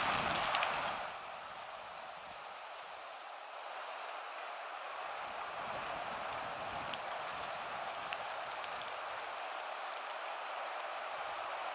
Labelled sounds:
Western Spindalis (Spindalis zena)
- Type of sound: call